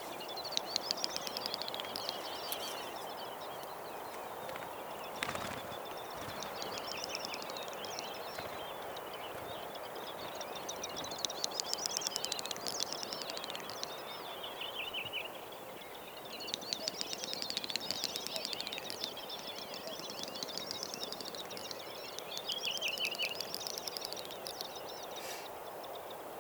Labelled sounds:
Great Snipe (Gallinago media)
- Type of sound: lekking display male